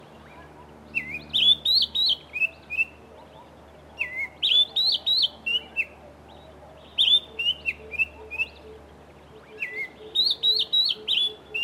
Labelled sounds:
White-browed Scrub Robin (Cercotrichas leucophrys)
- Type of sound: song
- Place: Port Alfred, Western District, Eastern Cape, South Africa
- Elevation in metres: 170
- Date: 2019-08-10 09:30
- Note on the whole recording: Bird singing loud and clearly from the top of a small tree on a warm late winter's morning